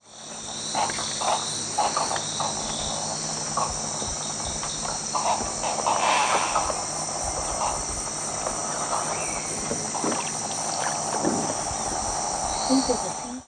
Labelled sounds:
Greater Ani (Crotophaga major)
- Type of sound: call
- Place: Sacha Lodge, Sucumbios, Ecuador
- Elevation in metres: 240
- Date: 2019-01-23 17:58
- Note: Three birds were sitting together on the edge of a lake. Several vocalized a short soft grunt. Tropical rain forest